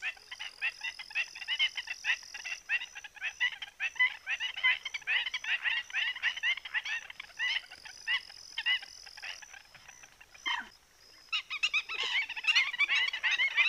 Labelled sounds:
Black-winged Stilt (Himantopus himantopus)